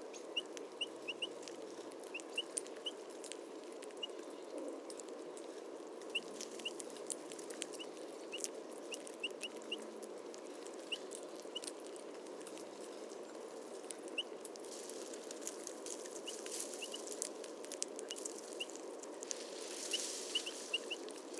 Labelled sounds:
Eurasian Bullfinch (Pyrrhula pyrrhula)
- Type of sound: call